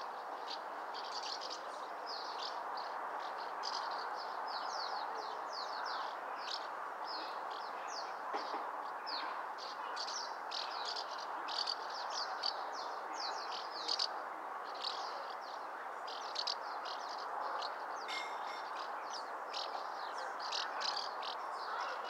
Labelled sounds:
Common House Martin (Delichon urbicum)
- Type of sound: flight call